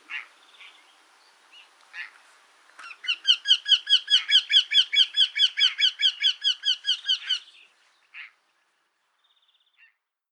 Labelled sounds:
Eurasian Wryneck (Jynx torquilla)
- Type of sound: song